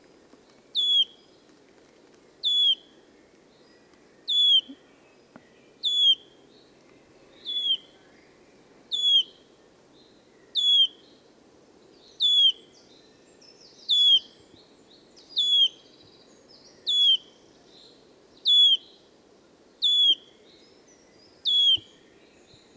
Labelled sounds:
Wood Warbler (Phylloscopus sibilatrix)
- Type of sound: call
- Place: La Lucerne-d'Outremer, Manche, Normandie, France
- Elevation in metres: 100
- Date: 2022-04-20 18:30